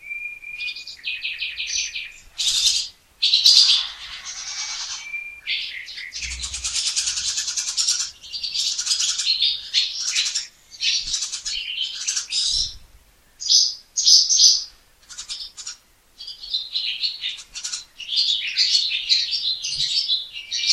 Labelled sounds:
Barn Swallow (Hirundo rustica)